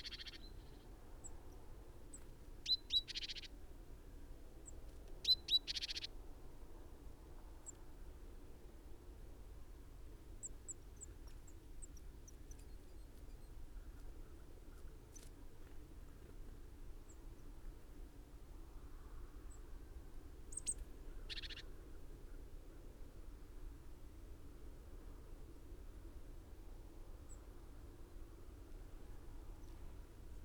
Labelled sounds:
Great Tit (Parus major)
- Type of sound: call